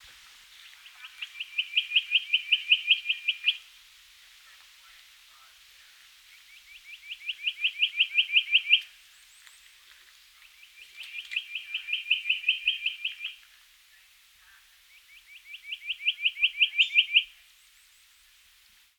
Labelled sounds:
Spotted Quail-thrush (Cinclosoma punctatum)
- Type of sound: call, song
- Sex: female, male
- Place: Dharug National Park, NSW, Australia
- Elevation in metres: 220
- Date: 2017-05-06 14:30
- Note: Pair calling